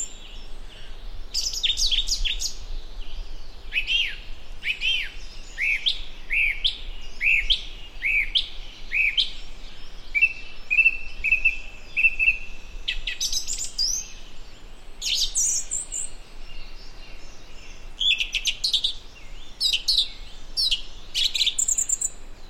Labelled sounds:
Song Thrush (Turdus philomelos)
- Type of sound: song